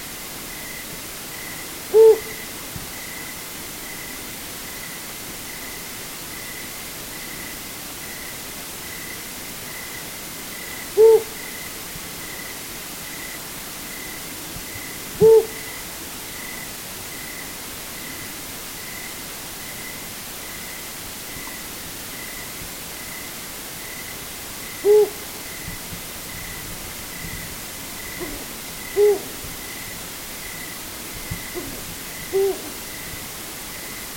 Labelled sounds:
Flammulated Owl (Psiloscops flammeolus)
- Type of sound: call